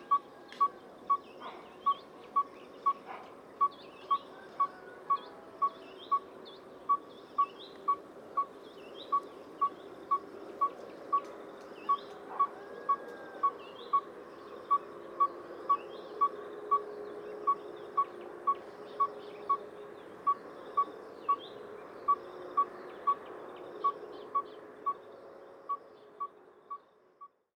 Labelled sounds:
Yellow-rumped Tinkerbird (Pogoniulus bilineatus)
- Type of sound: song